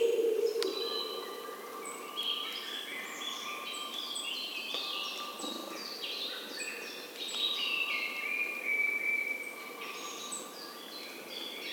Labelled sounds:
Common Wood Pigeon (Columba palumbus)
- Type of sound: song